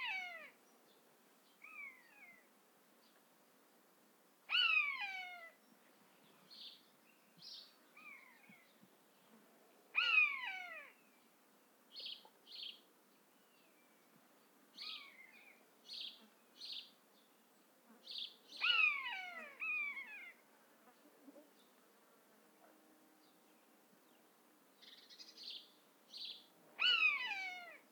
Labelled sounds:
Common Buzzard (Buteo buteo)
- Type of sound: call